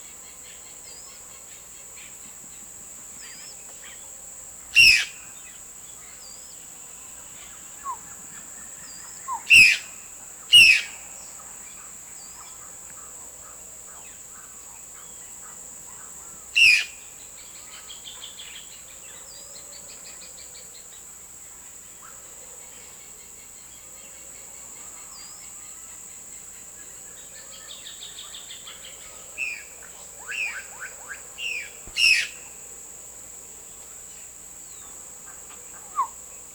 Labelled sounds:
Violaceous Jay (Cyanocorax violaceus)
- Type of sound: call